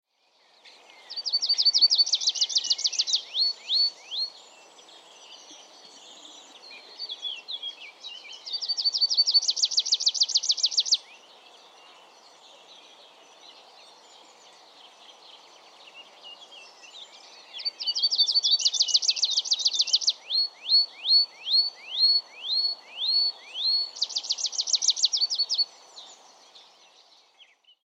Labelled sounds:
Tree Pipit (Anthus trivialis)
- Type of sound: song
- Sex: male
- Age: adult
- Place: Embalse da Fervenza, Brandomil, Zas, Galicia, Spain
- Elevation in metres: 280
- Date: 2023-04-07 12:00
- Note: Two short perched songs and a Long flight song until the ground